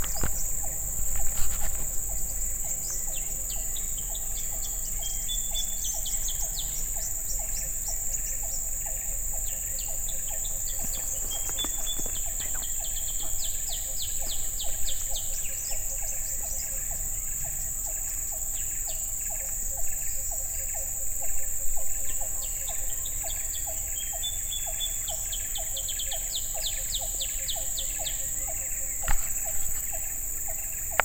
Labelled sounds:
Black-headed Bulbul (Brachypodius melanocephalos)
- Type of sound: song
- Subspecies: melanocephalos
- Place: Kuala Balai Peatswamp, Brunei
- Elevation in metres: 10
- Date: 2019-03-26 09:30